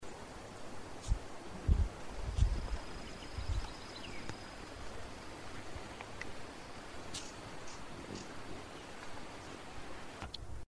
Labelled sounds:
Rufous-vented Whitetip (Urosticte ruficrissa)
- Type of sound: call
- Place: below Abra Patricia, Peru
- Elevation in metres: 1900
- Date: 2006-06-04 09:00
- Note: mostly calls whilst feeding